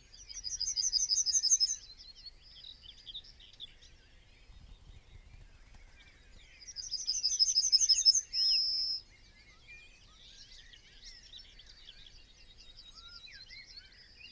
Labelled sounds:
Yellowhammer (Emberiza citrinella)